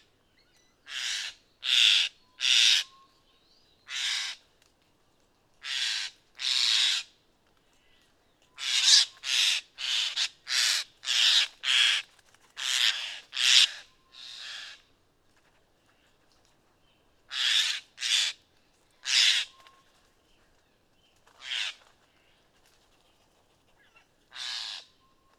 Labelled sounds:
Black-headed Jay (Garrulus lanceolatus)